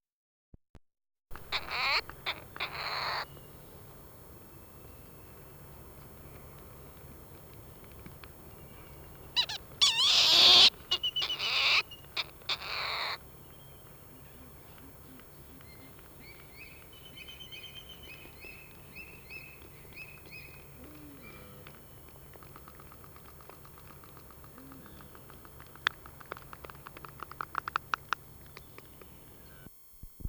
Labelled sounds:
Bonin Petrel (Pterodroma hypoleuca)
- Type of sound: call
- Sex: female, male
- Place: Sand Island, Midway Atoll, United States
- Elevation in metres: 10
- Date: 1997-12-22 21:00
- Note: Bonin petrel pair soundscape ... parabolic ... not filtered ... over modulated